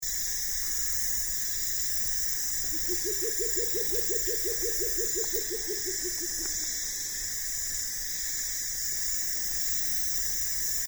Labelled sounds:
Banggai Fruit Dove (Ptilinopus subgularis)
- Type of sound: song
- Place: north-east of Kawalu, Peleng (site 2), Indonesia
- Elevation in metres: 50
- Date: 2011-06-26 09:45
- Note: Possibly the same bird as XC95342 and or 95343 but several birds in this area. Intermittent calling